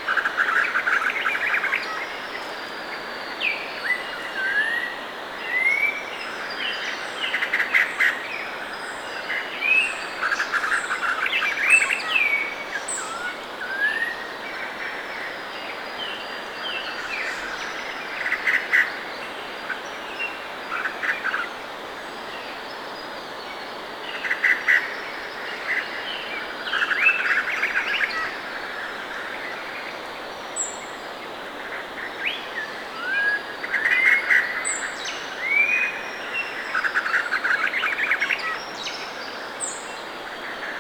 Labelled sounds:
Tanzanian Illadopsis (Illadopsis distans)